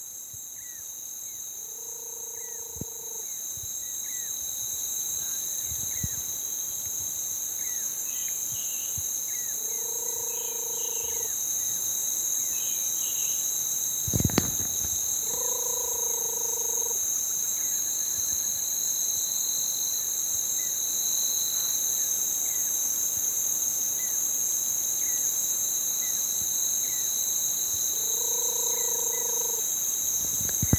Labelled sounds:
West Peruvian Screech Owl (Megascops roboratus)
- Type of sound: song
- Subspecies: roboratus
- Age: adult
- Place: Jaen, Jaén, Cajamarca, Peru
- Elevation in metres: 850
- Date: 2013-07-31 19:00